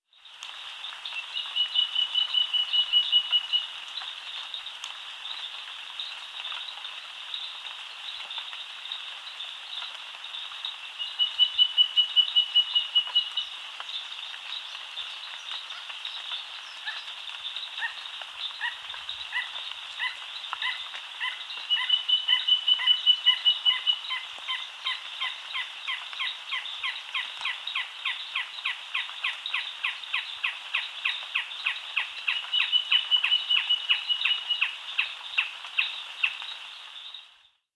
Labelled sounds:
Rufous-breasted Antpitta (Grallaricula leymebambae)
- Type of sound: song
- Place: Abra Patricia road, San Martín, Peru
- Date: 2007-12-28 07:00
- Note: ID certainty 90%. (Archiv. tape 523 side A track 22 seq. A)